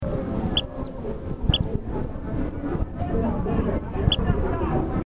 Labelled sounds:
Wilson's Plover (Charadrius wilsonia)
- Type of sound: call
- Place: Icapuí, Ceará, Brazil
- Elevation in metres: 0
- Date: 2023-02-21 06:30